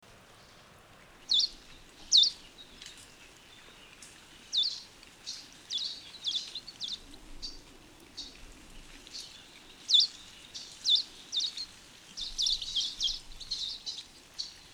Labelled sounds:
Small Lifou White-eye (Zosterops minutus)
- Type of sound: call
- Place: We antenna road, Lifou, France
- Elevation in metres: 70
- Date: 2015-12-22 08:00
- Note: natural vocalization; calls from a single bird moving low along the edge of dense forest